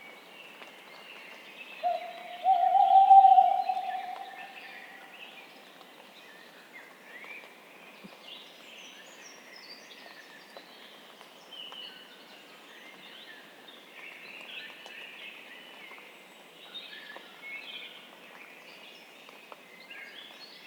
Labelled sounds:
Tawny Owl (Strix aluco)
- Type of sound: song